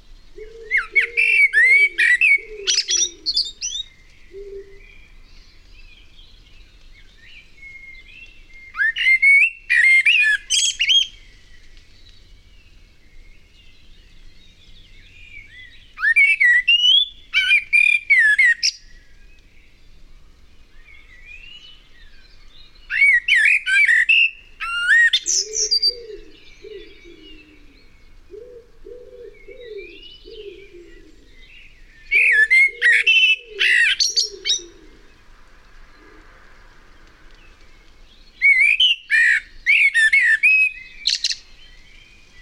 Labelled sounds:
Common Blackbird (Turdus merula)
- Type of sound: song